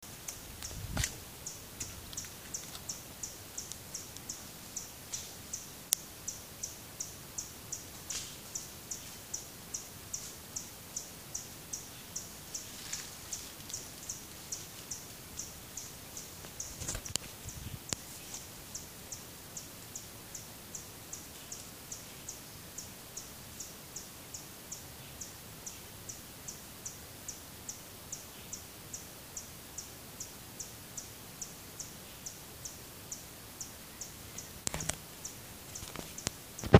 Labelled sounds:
Violet Sabrewing (Campylopterus hemileucurus)
- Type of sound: call
- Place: Cuscatlan, El Salvador
- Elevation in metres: 1090
- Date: 2017-01-19 11:00
- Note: Hummingbird, dark in its entirety, sides with some feathers blue or dark purple